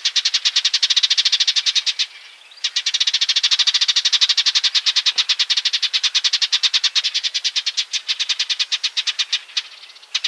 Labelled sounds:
Melodious Warbler (Hippolais polyglotta)
- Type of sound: alarm call